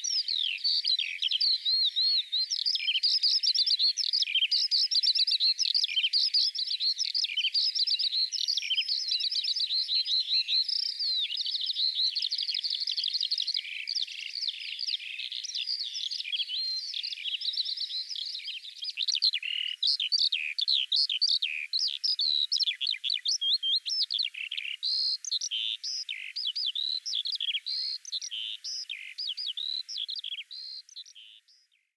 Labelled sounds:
Eurasian Skylark (Alauda arvensis)
- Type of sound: song